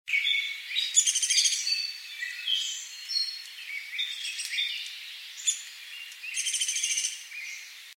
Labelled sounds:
Downy Woodpecker (Dryobates pubescens)
- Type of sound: whinny
- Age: juvenile
- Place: Elkins Park, PA, United States
- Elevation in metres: 60
- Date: 2009-06-20 15:30